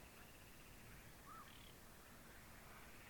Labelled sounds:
Baillon's Crake (Zapornia pusilla)
- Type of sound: Contact call, call
- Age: adult
- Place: Arrondissement d'Abbeville (near Port-le-Grand), Somme, Hauts-de-France, France
- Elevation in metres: 0
- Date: 2021-05-30 01:29